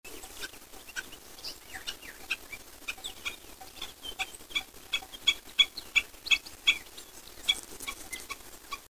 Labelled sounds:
Golden-fronted Woodpecker (Melanerpes aurifrons)
- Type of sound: call
- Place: El Rodeo, General Terán, Nuevo Leon, Mexico
- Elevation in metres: 240
- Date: 2024-01-11 09:11